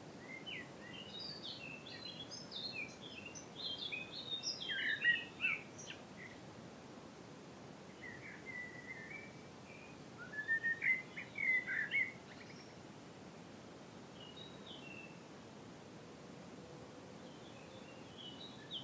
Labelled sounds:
Eurasian Blackcap (Sylvia atricapilla)